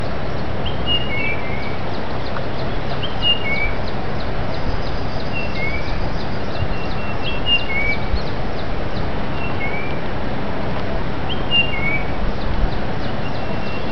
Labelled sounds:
Common Iora (Aegithina tiphia)
- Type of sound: call
- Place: Thane, Thane, Maharashtra, India
- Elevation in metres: 150
- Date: 2013-07-21 11:00
- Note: This bird was present in a hilly forest area